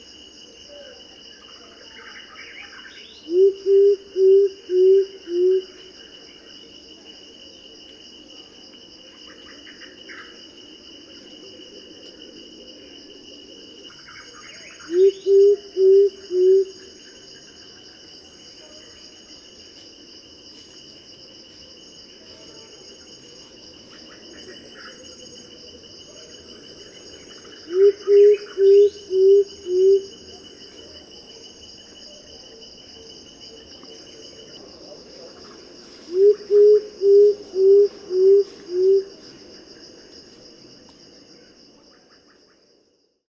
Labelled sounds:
Black-throated Coucal (Centropus leucogaster)
- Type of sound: song